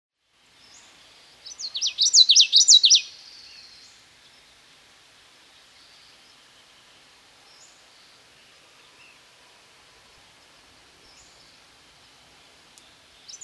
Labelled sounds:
Common Yellowthroat (Geothlypis trichas)
- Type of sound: song
- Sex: male
- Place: Mission Trails Regional Park (from visitor center to Old Mission Dam area), San Diego, California, United States
- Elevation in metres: 80
- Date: 2019-06-22 05:48